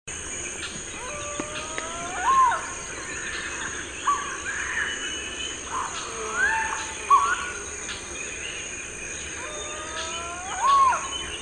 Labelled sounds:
White-crested Hornbill (Horizocerus albocristatus)
- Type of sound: calls
- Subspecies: macrourus
- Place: New Eddubiase Forest South entrance, Ghana
- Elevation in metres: 195
- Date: 2016-01-16 08:28